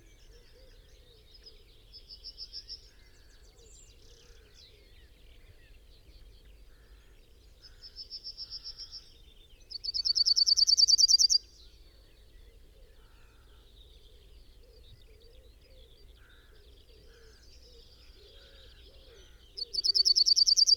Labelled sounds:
Yellowhammer (Emberiza citrinella)
- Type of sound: song